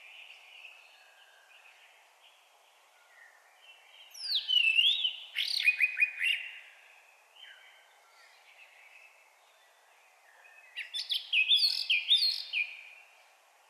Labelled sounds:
Chinese Blackbird (Turdus mandarinus)